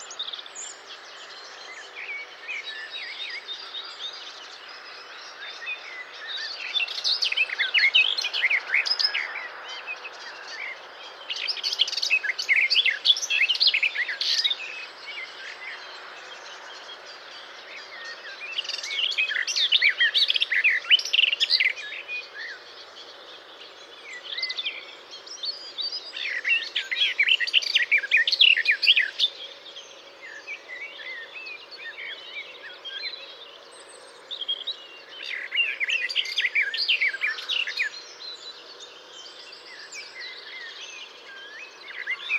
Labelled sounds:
Garden Warbler (Sylvia borin)
- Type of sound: song